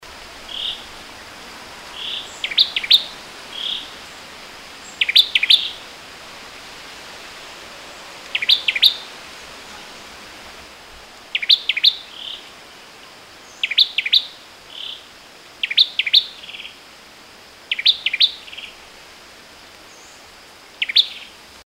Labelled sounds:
Dark-necked Tailorbird (Orthotomus atrogularis)
- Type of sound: call, song
- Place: Prasat Banteay Samrae, Siem Reap, Cambodia
- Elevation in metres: 30
- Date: 2013-05-06 10:30